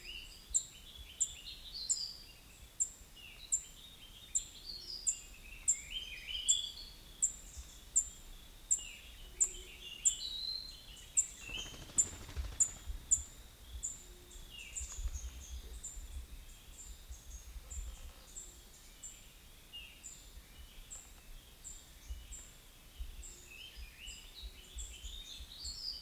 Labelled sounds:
Bronzy Inca (Coeligena coeligena)
- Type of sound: song